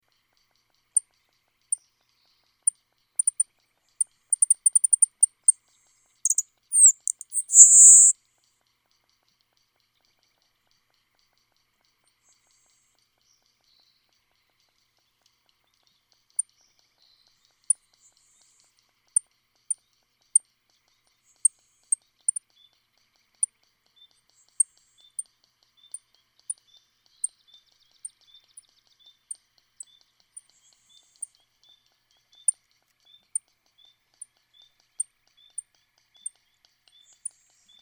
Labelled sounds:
LeConte's Sparrow (Ammospiza leconteii)
- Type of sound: call and flight song
- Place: McGregor Marsh, Aitkin Co., Minnesota, United States
- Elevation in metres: 370
- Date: 2012-06-04 00:30
- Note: vocalizations after I flushed the bird; calls and flight song from a bird at close range, singing at night in a grassy marsh. The 'flight' song was given while the bird was on the ground